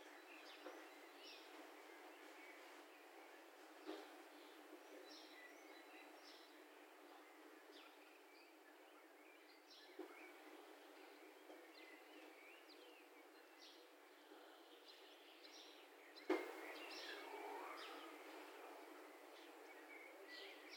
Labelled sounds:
House Sparrow (Passer domesticus)